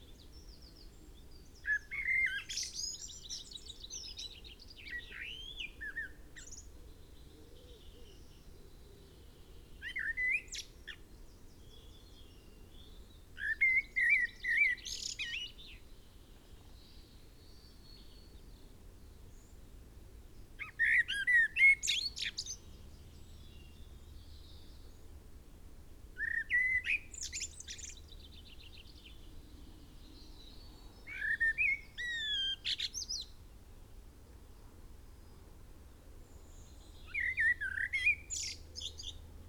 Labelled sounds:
Common Blackbird (Turdus merula)
- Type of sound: song
- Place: Ryedale District (near West Lutton), North Yorkshire, England, United Kingdom
- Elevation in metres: 100
- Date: 2015-07-06 07:45